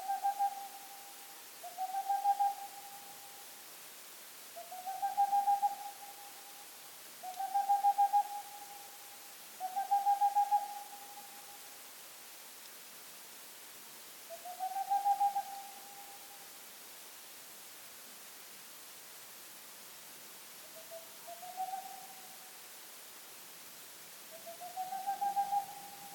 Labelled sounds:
Boreal Owl (Aegolius funereus)
- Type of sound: song